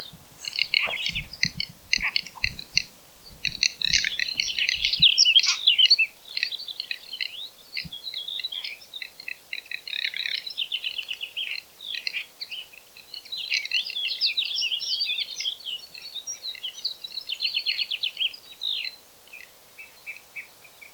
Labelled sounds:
Garganey (Spatula querquedula)
- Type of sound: flight call
- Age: adult
- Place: Skals, Viborg Municipality, Central Denmark Region, Denmark
- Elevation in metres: 0
- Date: 2021-05-30 08:54